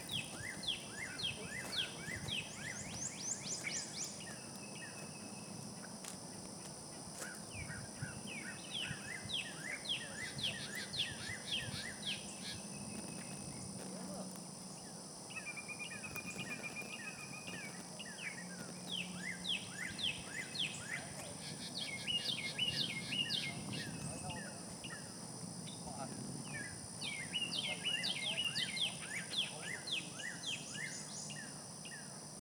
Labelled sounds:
Yellow-breasted Chat (Icteria virens)
- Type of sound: song
- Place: South Farm, Sherbourne WMA, Iberville Parish, Louisiana, United States
- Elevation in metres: 0
- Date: 2017-04-08 11:00